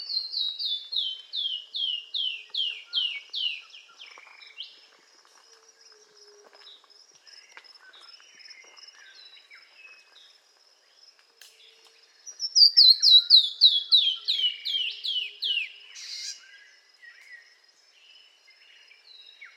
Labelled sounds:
Canyon Wren (Catherpes mexicanus)